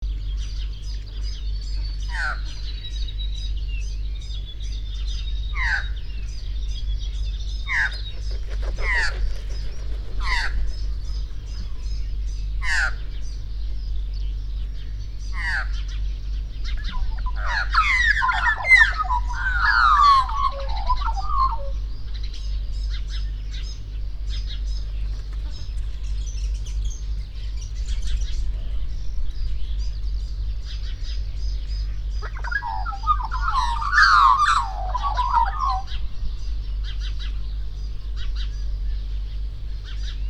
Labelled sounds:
Australian Magpie (Gymnorhina tibicen)
- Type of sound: song
- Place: Kinleith, South Waikato District, Waikato, New Zealand
- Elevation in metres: 220
- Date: 2013-10-06 09:00